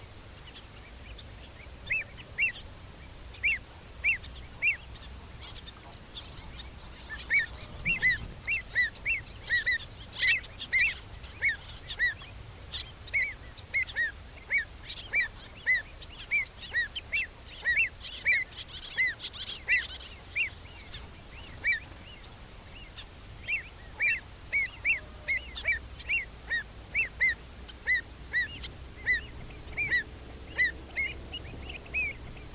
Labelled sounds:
Pied Avocet (Recurvirostra avosetta)
- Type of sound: call